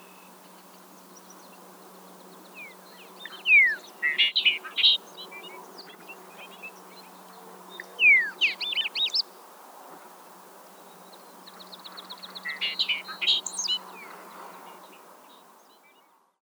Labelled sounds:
Bobolink (Dolichonyx oryzivorus)